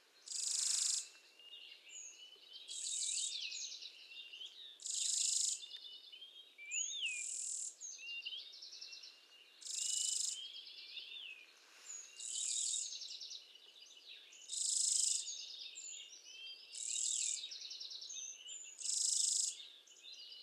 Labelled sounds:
Crescent-chested Warbler (Oreothlypis superciliosa)
- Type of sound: song